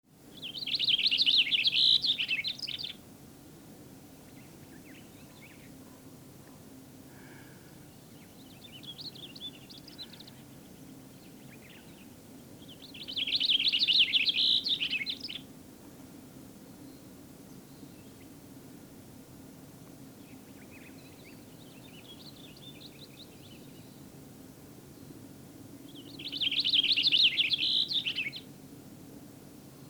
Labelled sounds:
Cassin's Finch (Haemorhous cassinii)
- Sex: male
- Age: adult
- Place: Okanagan-Similkameen A (near Osoyoos), Okanagan-Similkameen, British Columbia, Canada
- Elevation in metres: 650
- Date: 2001-04-09 09:00
- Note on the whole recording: Two Sennheiser mics. with Marantz cassette recorder